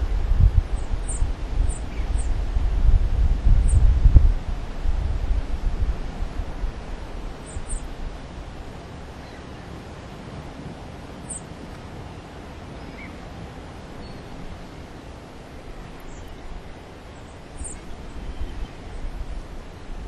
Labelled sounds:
Chestnut-backed Chickadee (Poecile rufescens)
- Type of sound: call